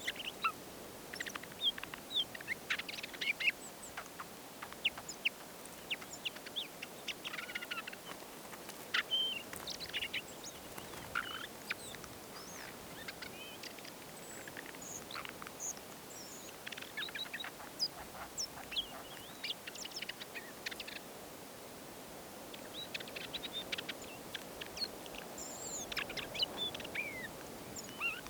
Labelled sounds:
Tristram's Warbler (Curruca deserticola)
- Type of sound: subsong